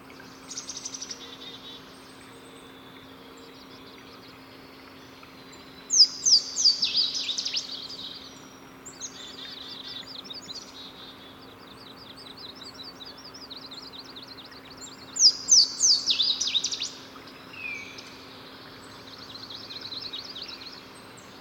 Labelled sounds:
Louisiana Waterthrush (Parkesia motacilla)
- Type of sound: song